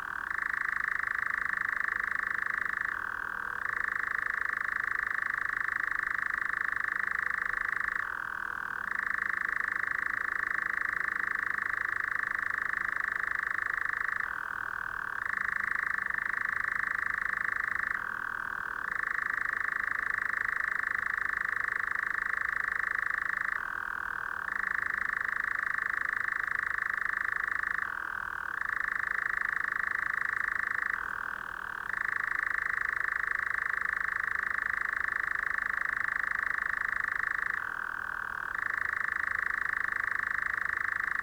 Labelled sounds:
European Nightjar (Caprimulgus europaeus)